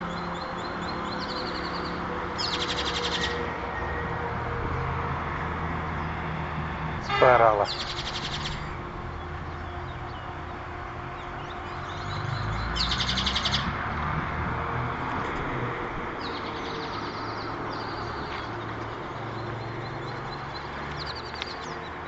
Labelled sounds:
Carib Grackle (Quiscalus lugubris)
- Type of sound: song
- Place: Cardenal Quintero, Mérida, Venezuela
- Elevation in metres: 2000
- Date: 2011-03-03 08:00